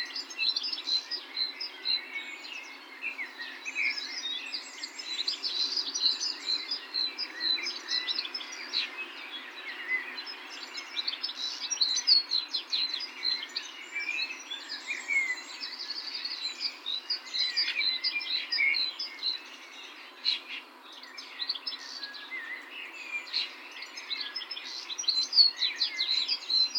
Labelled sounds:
European Goldfinch (Carduelis carduelis)